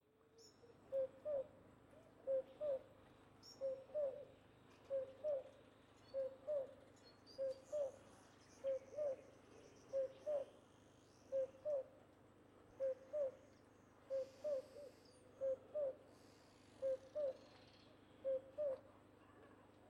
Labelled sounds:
African Cuckoo (Cuculus gularis)
- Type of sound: song
- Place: Lac Rose, Rufisque, Senegal
- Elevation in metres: 2
- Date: 2015-08-09 09:00